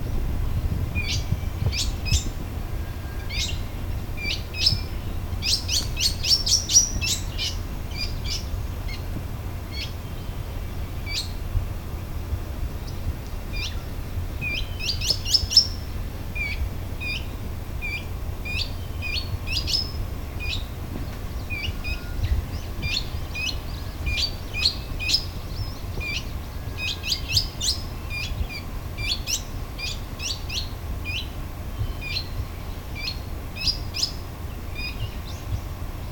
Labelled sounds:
Bonin White-eye (Apalopteron familiare)
- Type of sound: call
- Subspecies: hahasima
- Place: Tokyo (near Ogasawara-mura), Tōkyō-to, Japan
- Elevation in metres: 10
- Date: 2017-05-16 09:00